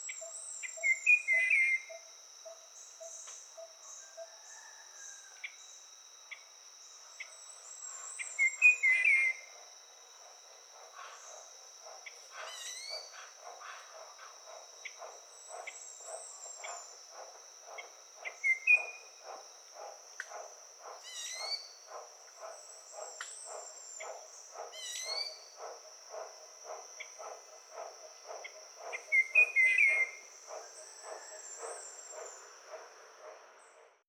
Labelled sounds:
Philippine Bulbul (Hypsipetes philippinus)
- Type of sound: song
- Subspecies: philippinus
- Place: Real, Quezon, Calabarzon, Philippines
- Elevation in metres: 650
- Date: 2023-07-01 11:00